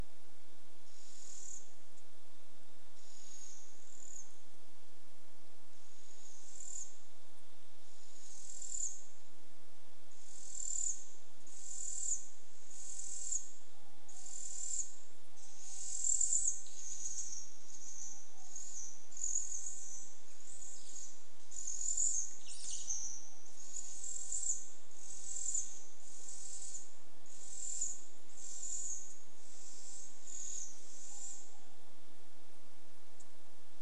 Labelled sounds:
Morepork (Ninox novaeseelandiae)
- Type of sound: begging call, call
- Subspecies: leucopsis
- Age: adult, nestling
- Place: Runnymede, Glamorgan-Spring Bay Council, Tasmania, Australia
- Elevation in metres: 120
- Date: 2020-01-08 21:00
- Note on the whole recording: Recording of two nestling Morepork begging from their perch c.8m up a Eucalypt.. Adult calls from other side of shallow valley. Masked Owl screech in the distance. All birds seen multiple times over the night